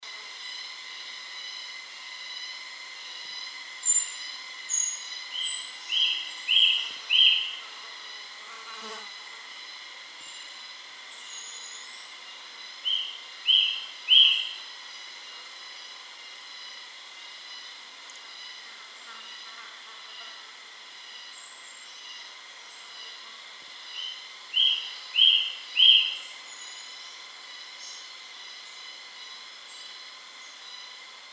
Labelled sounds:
Rusty-breasted Cuckoo (Cacomantis sepulcralis)
- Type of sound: song
- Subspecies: virescens
- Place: Wolo, Kolaka Regency, South East Sulawesi, Indonesia
- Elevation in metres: 2100
- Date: 2018-09-20 11:34